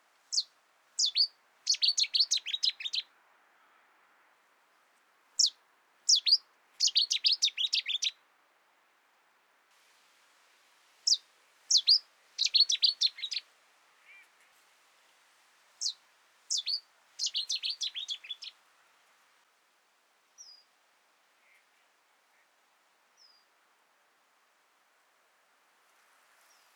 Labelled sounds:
Cetti's Warbler (Cettia cetti)
- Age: juvenile
- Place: Tréogat, Finistère, Bretagne, France
- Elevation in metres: 0
- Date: 2015-09-12 09:30
- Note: This song is a typical subadult song. It is nearly crystallized but there are still differences between produced sentences. The emission frequency, the low intensity of the song (the bird is at 2 meters of me) and intensity variations between the beginning and the end of the sentences are also features allowing us to do the distinction